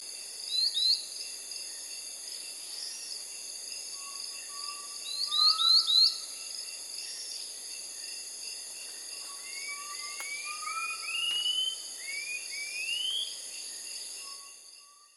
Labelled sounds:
Fraser's Rufous Thrush (Stizorhina fraseri)
- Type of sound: song
- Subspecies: rubicunda
- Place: Mikongo, Lope, Ogooué-Ivindo, Gabon
- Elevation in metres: 420
- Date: 2022-10-26 16:30